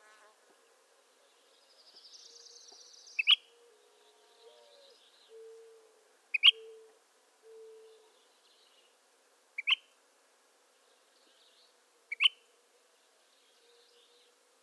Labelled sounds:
Ash-throated Flycatcher (Myiarchus cinerascens)
- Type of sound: call